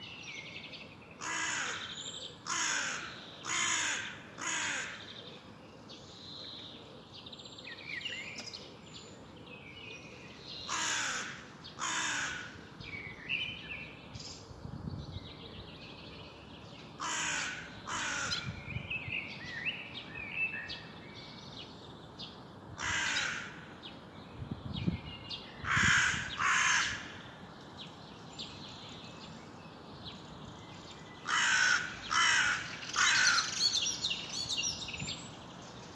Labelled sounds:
Hooded Crow (Corvus cornix)
- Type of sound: alarm call